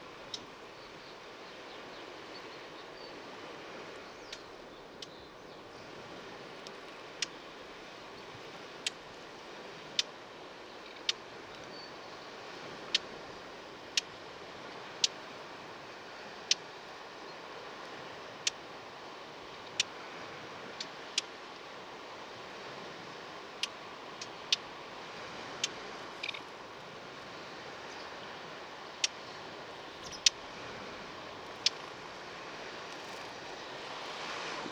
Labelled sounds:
Lesser Whitethroat (Curruca curruca)
- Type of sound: call
- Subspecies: curruca
- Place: Sääre, Saaremaa Parish, Saare maakond, Estonia
- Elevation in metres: 0
- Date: 2020-07-10 06:00